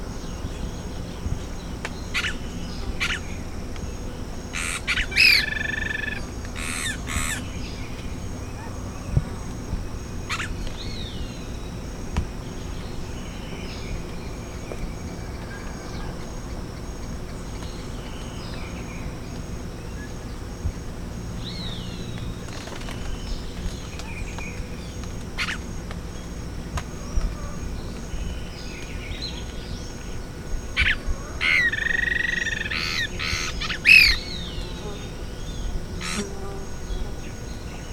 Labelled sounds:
Dusky-capped Flycatcher (Myiarchus tuberculifer)
- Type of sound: call, song
- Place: Manaus, Amazonas, Brazil
- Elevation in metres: 70
- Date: 2016-07-08 07:30